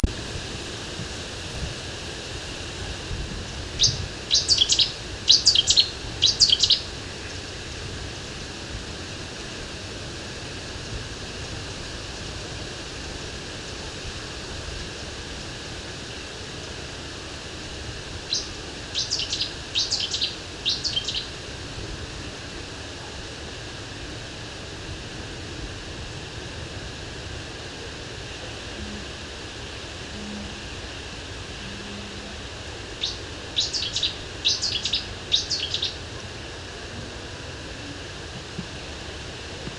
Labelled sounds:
Cetti's Warbler (Cettia cetti)
- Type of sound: song
- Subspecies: cetti
- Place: Benschop, Lopik, Utrecht, Netherlands
- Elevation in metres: 0
- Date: 2021-10-17 9:45